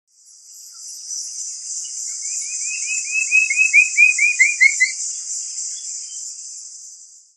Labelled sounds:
Red-billed Scythebill (Campylorhamphus trochilirostris)
- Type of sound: call
- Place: Fundação Paulo de Tarso - Nerópolis, Goiás, Brazil
- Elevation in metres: 850
- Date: 2018-03-18 07:30
- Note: The bird was singing inside an extensive clump of bamboo "taquara", and occasionally looking for insects inside its hollows